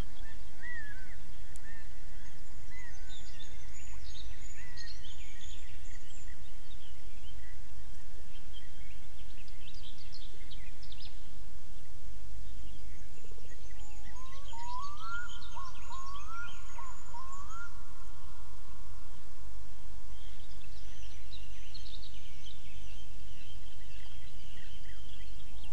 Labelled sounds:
Black-throated Loon (Gavia arctica)